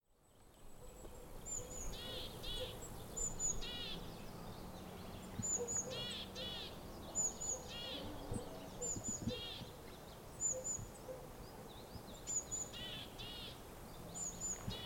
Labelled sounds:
Willow Tit (Poecile montanus)
- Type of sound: call
- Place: Ulaanbaatar, Khan-Uul, Ulaanbaatar, Mongolia
- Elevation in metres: 1500
- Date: 2019-07-06 14:30
- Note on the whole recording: Family group feeding in larch forest